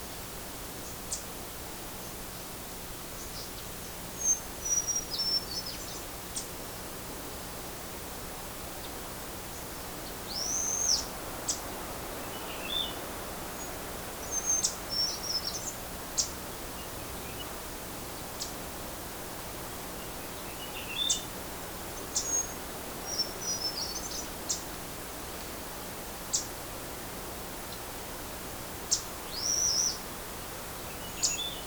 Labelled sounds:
Blackburnian Warbler (Setophaga fusca)
- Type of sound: call
- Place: Sonsón, Antioquia, Vereda San Francisco, Cerro de las Palomas, Páramo de Sonsón, Colombia
- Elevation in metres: 2800
- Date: 2010-01-07 07:00